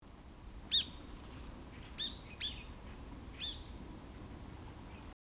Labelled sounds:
Brown-eared Bulbul (Hypsipetes amaurotis)
- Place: Jinshitan, Liaoning Province, China
- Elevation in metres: 10
- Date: 2011-12-31
- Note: Jinshitan, Liaoning Province